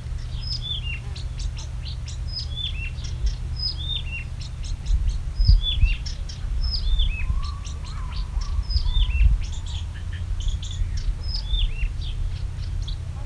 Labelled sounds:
Blyth's Reed Warbler (Acrocephalus dumetorum)
- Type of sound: song